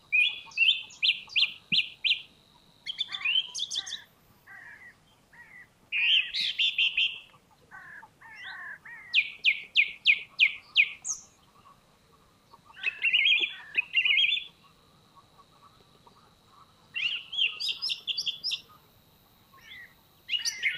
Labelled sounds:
Song Thrush (Turdus philomelos)
- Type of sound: song